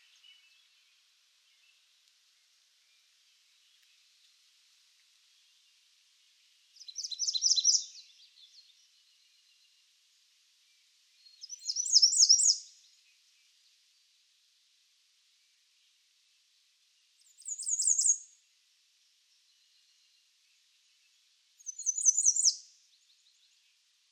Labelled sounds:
American Redstart (Setophaga ruticilla)
- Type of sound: song